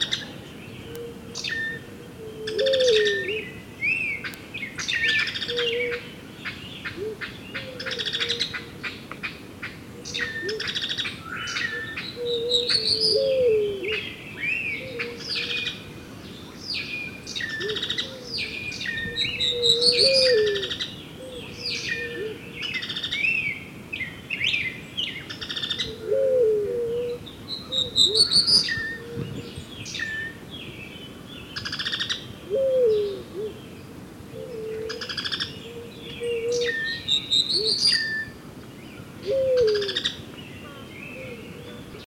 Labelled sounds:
Black-and-white Tanager (Conothraupis speculigera)
- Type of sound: song